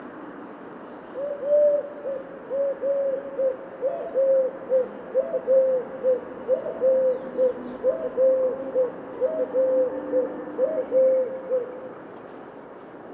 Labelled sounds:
Eurasian Collared Dove (Streptopelia decaocto)
- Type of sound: song
- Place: Boca del Río, Boca del Río, Veracruz, Mexico
- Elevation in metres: 10
- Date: 2023-07-14 06:41